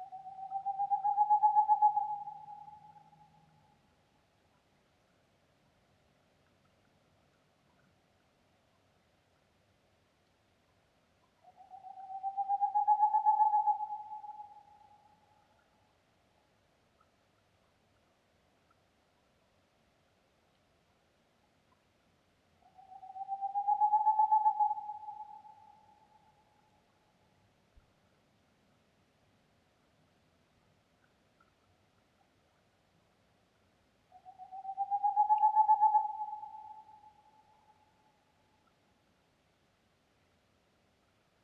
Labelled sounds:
Boreal Owl (Aegolius funereus)
- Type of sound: song